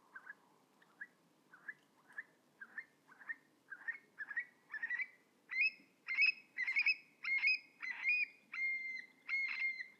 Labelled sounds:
Eurasian Stone-curlew (Burhinus oedicnemus)